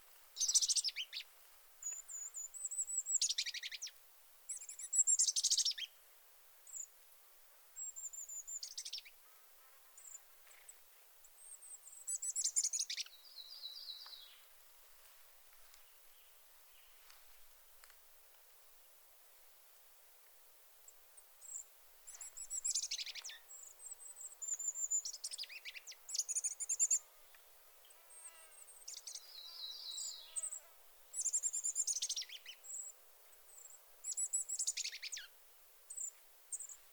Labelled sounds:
Golden-crowned Kinglet (Regulus satrapa)
- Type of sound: song
- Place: May Lake, Yosemite NP, California, United States
- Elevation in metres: 2700
- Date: 2007-06-28 10:23